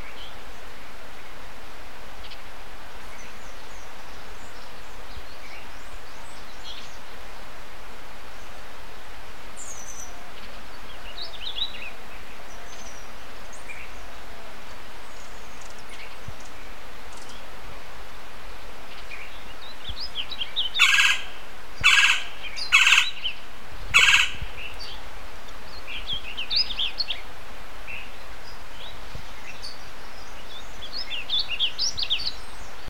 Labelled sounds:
Warbling Vireo (Vireo gilvus)
- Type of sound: song